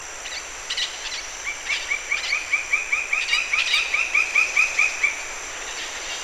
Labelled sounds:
Lineated Woodpecker (Dryocopus lineatus)
- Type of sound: call, long call
- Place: Rio Capaz valley, Merida 500 -, Venezuela
- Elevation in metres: 700
- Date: 2000-07-27 17:00